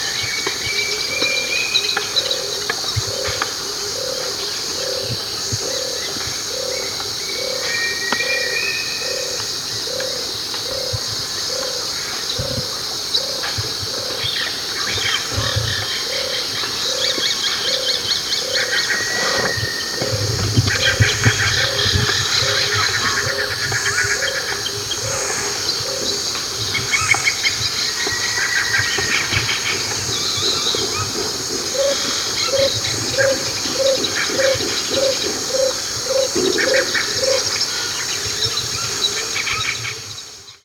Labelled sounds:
Scarlet-crowned Barbet (Capito aurovirens)
- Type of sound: song